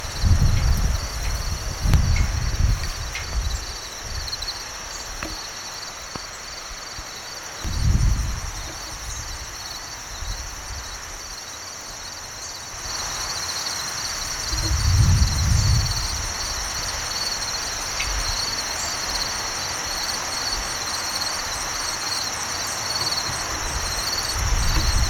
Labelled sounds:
Red-winged Blackbird (Agelaius phoeniceus)
- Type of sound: call
- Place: Sandy Hook, Monmouth Co., NJ, United States
- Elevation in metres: 0
- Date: 2019-09-13 10:00
- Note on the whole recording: Chuk